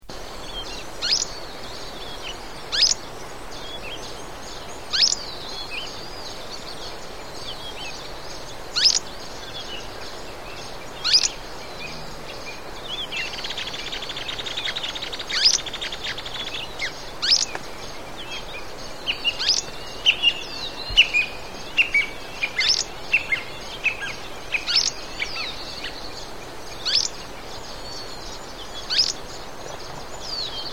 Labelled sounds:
Tufted Tit-Tyrant (Anairetes parulus)
- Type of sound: dawn song
- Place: Chojña Khota, first lower camp; near Inquisivi, La Paz, Bolivia
- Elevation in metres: 3100
- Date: 1993-11-26 5:50